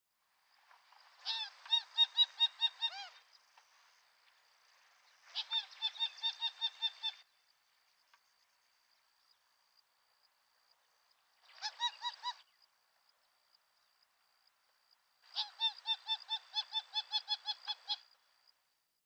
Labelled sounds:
Wattled Jacana (Jacana jacana)
- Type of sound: call
- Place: San Antonio, Jujuy, Argentina
- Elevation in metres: 1400
- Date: 2018-04-10 15:30
- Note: Borde Dique Los Alisos